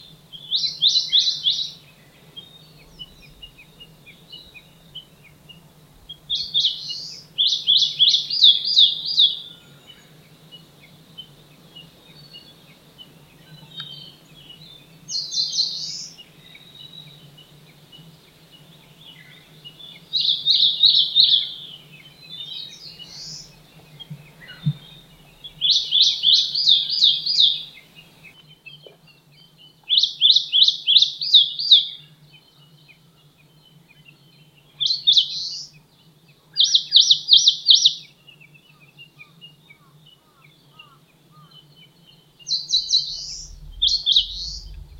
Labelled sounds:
Eastern Crowned Warbler (Phylloscopus coronatus)
- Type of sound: song
- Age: adult
- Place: Nemuro, Hokkaido, Japan
- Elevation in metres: 40
- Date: 2019-06-07 16:50
- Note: Eastern Crowned Warblers are not easy to see on migration or at their breeding grounds. But at least in summer they make a variety loud calls and songs and can be located. Other have better described the song/calls but I would like to bring attention to a buzzing note that the bird make intermittently. Bursts of song are made intermittently, 4-10 seconds apart (in my 4 recordings)